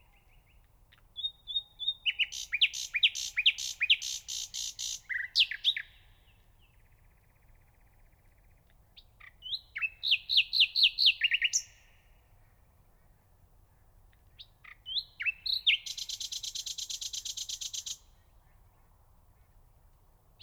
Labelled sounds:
Common Nightingale (Luscinia megarhynchos)
- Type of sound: song